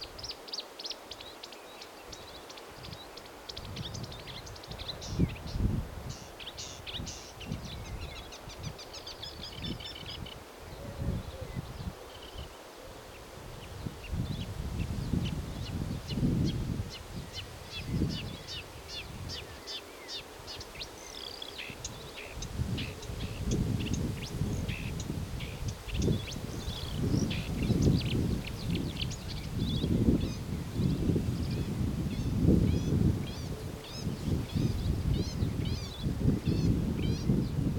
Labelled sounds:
Marsh Warbler (Acrocephalus palustris)
- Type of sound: song